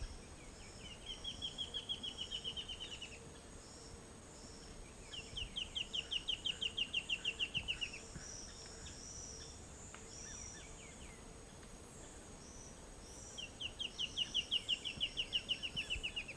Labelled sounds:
Moustached Antwren (Myrmotherula ignota)